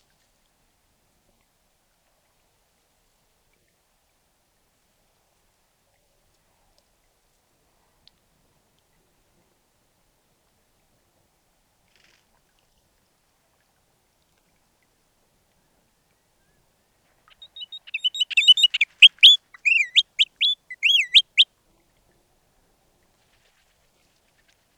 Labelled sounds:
American Golden Plover (Pluvialis dominica)
- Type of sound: song